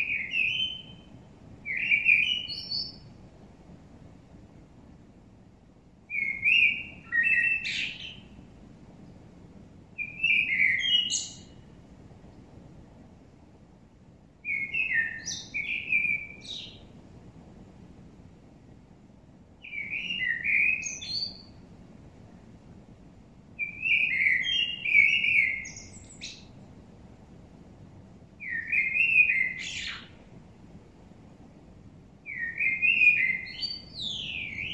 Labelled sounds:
Common Blackbird (Turdus merula)
- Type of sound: song